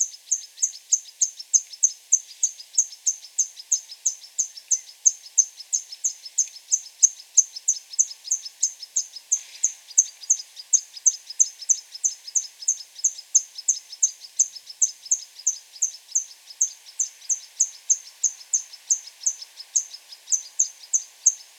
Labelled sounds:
Buff-barred Warbler (Phylloscopus pulcher)
- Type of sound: call